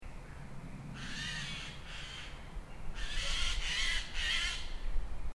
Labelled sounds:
Eurasian Jay (Garrulus glandarius)
- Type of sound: call
- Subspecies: rufitergum
- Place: Rutland, England, United Kingdom
- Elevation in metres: 100
- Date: 2022-10-29 10:30
- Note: Calls from bird foraging in woodland